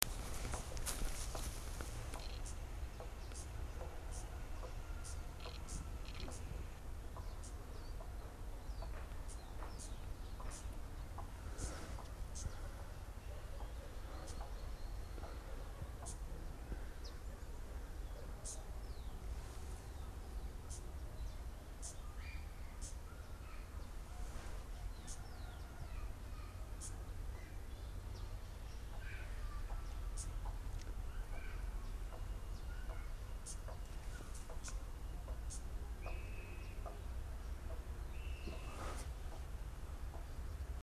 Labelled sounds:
Green-tailed Trainbearer (Lesbia nuna)
- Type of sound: call
- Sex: female
- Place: Urubamba, Cuzco, Peru
- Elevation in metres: 2885